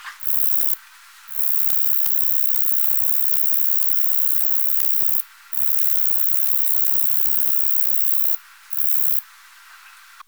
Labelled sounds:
Roesel’s Bush-cricket (Roeseliana roeselii)
- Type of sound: calling song
- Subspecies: roeselii
- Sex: male
- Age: adult
- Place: Baden-Württemberg, Utzenfeld b.Todtnau, Schwarzwald, Germany
- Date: 1979-10-14
- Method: studio recording
- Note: Filename: mero7902_250.wav; light: position-detection lamp; tape no.: R79-3